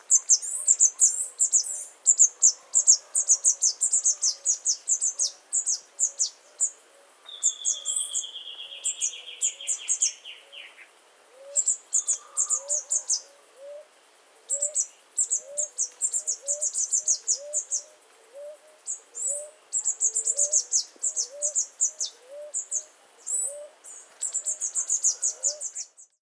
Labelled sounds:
Chestnut-capped Warbler (Basileuterus delattrii)
- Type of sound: call
- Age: juvenile
- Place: Mana Dulce, Cundinamarca, Colombia
- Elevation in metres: 380
- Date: 2020-05-24 17:00
- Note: juvenile being fed by adult